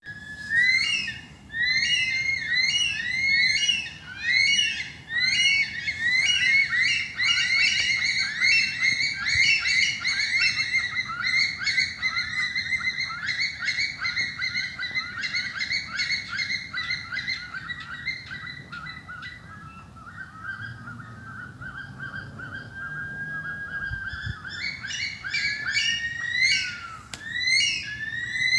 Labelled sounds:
Bush Stone-curlew (Burhinus grallarius)
- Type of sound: duet, song
- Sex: female, male
- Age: adult
- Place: Aspley, Brisbane City, Queensland, Australia
- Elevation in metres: 30
- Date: 2020-09-18 04:36
- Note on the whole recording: nocturnal territorial duet